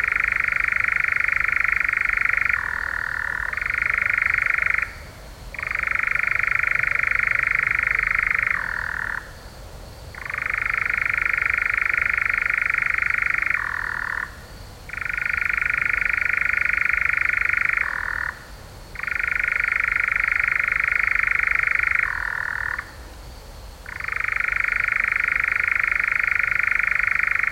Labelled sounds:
European Nightjar (Caprimulgus europaeus)
- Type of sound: song